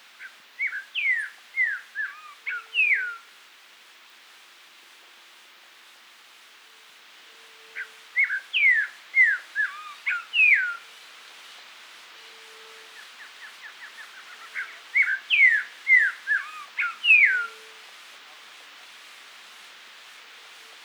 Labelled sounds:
Blue-grey Saltator (Saltator coerulescens)
- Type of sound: song